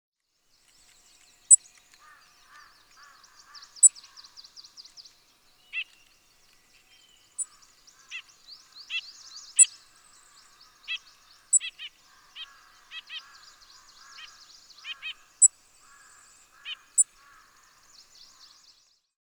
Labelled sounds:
Dark-sided Flycatcher (Muscicapa sibirica)
- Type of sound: call
- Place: Lokat Bangus (Little Bangus Valley), Jammu and Kashmir, India
- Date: 2019-06-29 6:31